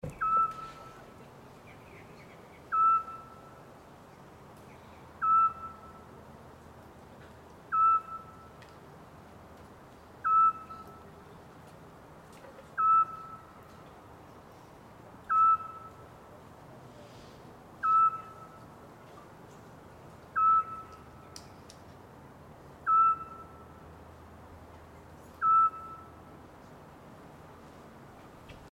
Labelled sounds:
Eurasian Scops Owl (Otus scops)
- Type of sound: call
- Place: Delft, Delft, Zuid-Holland, Netherlands
- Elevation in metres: 0
- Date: 2021-05-29 23:00